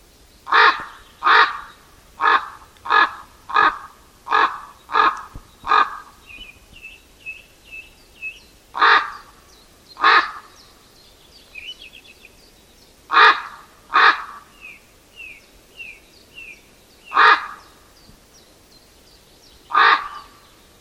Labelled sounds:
Northern Raven (Corvus corax)
- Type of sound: call